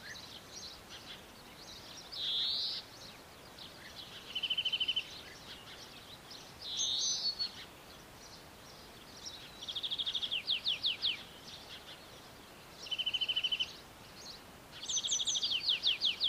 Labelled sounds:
European Greenfinch (Chloris chloris)
- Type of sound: song